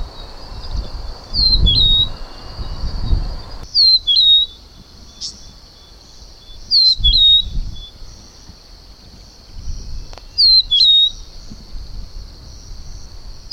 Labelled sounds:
Rufous-naped Lark (Mirafra africana)
- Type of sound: call